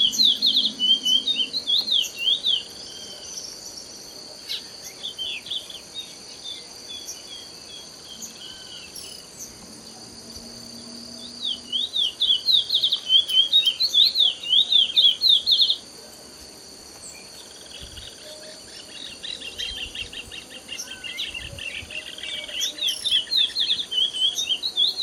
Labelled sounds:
Chestnut-bellied Seed Finch (Sporophila angolensis)
- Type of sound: song